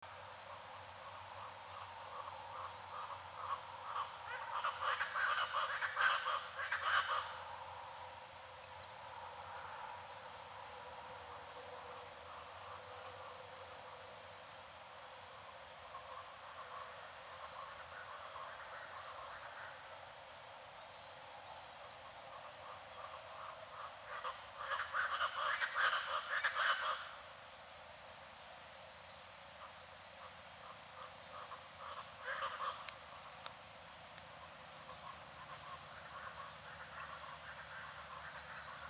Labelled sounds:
Speckled Chachalaca (Ortalis guttata)
- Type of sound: song
- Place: Cruzeiro do Sul, Acre, Brazil
- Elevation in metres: 200
- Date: 2021-10-07 05:00